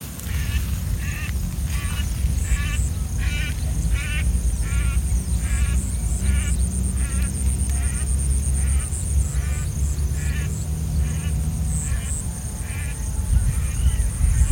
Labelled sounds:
Indian Spot-billed Duck (Anas poecilorhyncha)
- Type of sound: call
- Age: adult
- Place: Chennai, Kanchipuram, Tamil Nadu, India
- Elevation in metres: 0
- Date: 2019-10-20 09:00